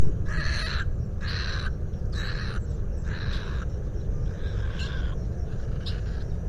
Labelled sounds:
Little Blue Heron (Egretta caerulea)
- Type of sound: alarm call, flight call
- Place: Minatitlan, refineria de SAnta Alejandrina, Veracruz, Mexico
- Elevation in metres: 40
- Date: 2015-11-30 09:30